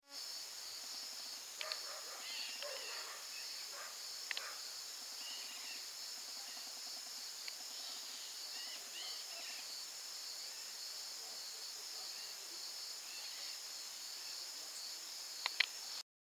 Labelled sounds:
Blue-winged Macaw (Primolius maracana)
- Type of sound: song
- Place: Belo Oriente, Minas Gerais, Brazil
- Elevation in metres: 260
- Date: 2014-03-16 16:00